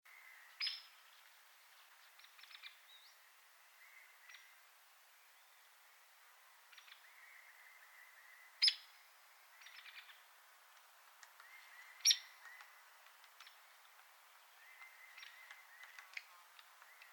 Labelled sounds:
Hairy Woodpecker (Leuconotopicus villosus)
- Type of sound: call
- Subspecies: hyloscopus
- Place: La Corona Arriba, Sierra San Pedro Martir, Baja California, Mexico
- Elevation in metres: 2400
- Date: 2001-06-16 08:30